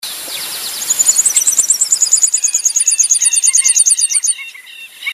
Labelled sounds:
Grassland Yellow Finch (Sicalis luteola)
- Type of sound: song
- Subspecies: luteiventris
- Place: Wetland El Yali, Las Salinas Quinta Region, Chile
- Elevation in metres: 20
- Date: 2007-09-15 09:10
- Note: chilean name: Chirigue